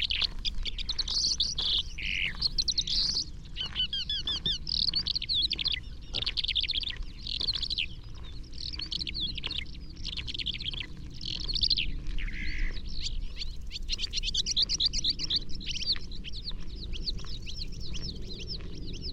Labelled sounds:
Calandra Lark (Melanocorypha calandra)